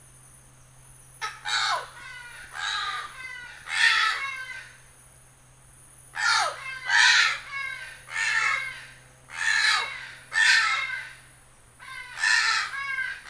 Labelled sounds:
Red-throated Caracara (Ibycter americanus)
- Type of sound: song
- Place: Camino de Peñas Blancas, Torti, Panama
- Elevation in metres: 200
- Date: 2017-12-20 13:33
- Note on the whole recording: Three caracaras in the trees near me. I had to noise-reduce the recording due to workers 100s of meters away spraying something. I cut out various sections of 10 to 45 seconds when the birds were not singing. Same birds as in XC397236